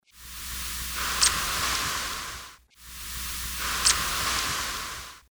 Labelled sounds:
Ecuadorian Hillstar (Oreotrochilus chimborazo)
- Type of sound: call
- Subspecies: jamesonii
- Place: Cotopaxi: Laguna de Limpiopungo, Ecuador
- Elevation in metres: 3850